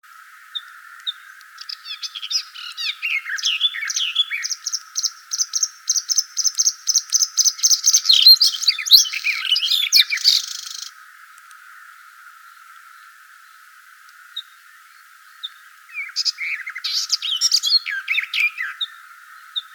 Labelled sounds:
Bluethroat (Luscinia svecica)
- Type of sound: song
- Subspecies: volgae
- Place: Menzelinsk, Menzelinskiy rayon, Respublika Tatarstan, Russian Federation
- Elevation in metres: 60
- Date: 2016-05-08 03:00